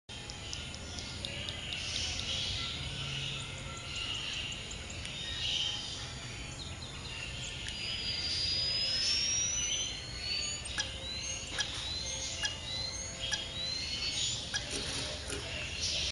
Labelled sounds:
Tricolored Munia (Lonchura malacca)
- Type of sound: song
- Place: Guacara, Municipio Autónomo Guacara, Carabobo, Venezuela
- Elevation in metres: 440
- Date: 2015-07-11 07:30
- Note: two captive bird